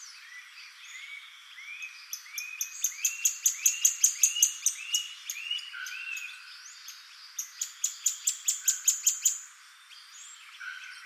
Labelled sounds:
Ochre-breasted Foliage-gleaner (Anabacerthia lichtensteini)
- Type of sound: song
- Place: Reserva Ecológica de Guapi Açu (REGUA), RJ, Brazil
- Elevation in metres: 600
- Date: 2015-10-24 11:30